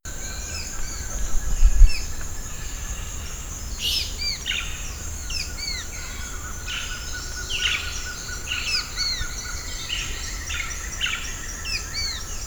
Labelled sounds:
White-flanked Antwren (Myrmotherula axillaris)
- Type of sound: song
- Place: Pipeline Road, Soberania National Park, Panama
- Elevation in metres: 70
- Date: 2017-04-10 06:54